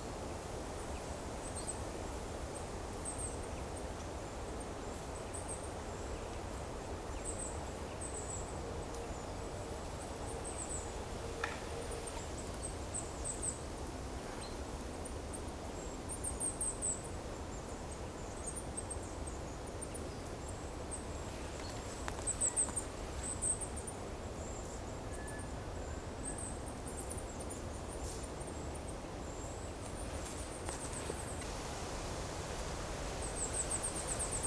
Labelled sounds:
Goldcrest (Regulus regulus)